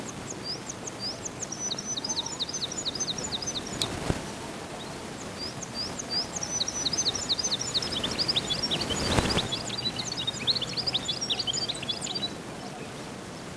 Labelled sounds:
Yellow-crowned Canary (Serinus flavivertex)
- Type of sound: song
- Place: ጉለሌ። (near Goro), North Shewa, Oromia, Ethiopia
- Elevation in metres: 2700
- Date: 2023-05-04 08:00